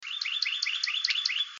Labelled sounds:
Carolina Wren (Thryothorus ludovicianus)
- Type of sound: song
- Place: Santiago, Santiago, Nuevo León, Mexico
- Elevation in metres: 600
- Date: 2021-03-23 08:30